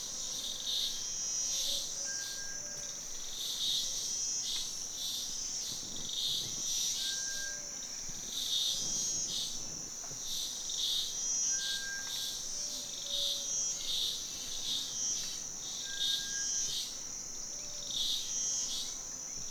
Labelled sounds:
Cinereous Tinamou (Crypturellus cinereus)
- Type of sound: song